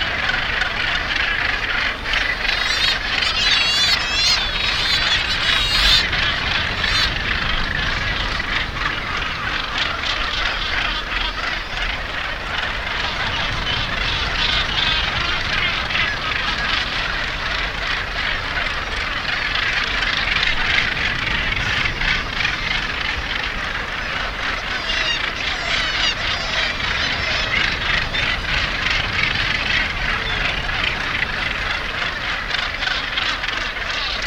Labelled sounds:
Northern Gannet (Morus bassanus)